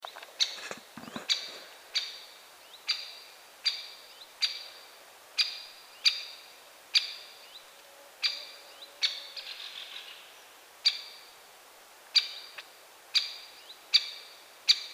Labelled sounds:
Great Spotted Woodpecker (Dendrocopos major)
- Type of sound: call
- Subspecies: major
- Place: Lithuania
- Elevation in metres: 159
- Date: 2009-08-20 10:30